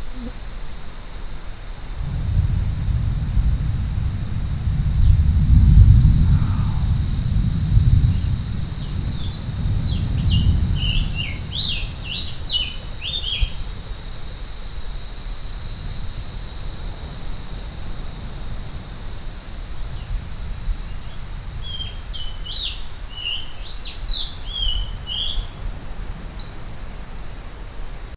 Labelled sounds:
Ranongga White-eye (Zosterops splendidus)
- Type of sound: song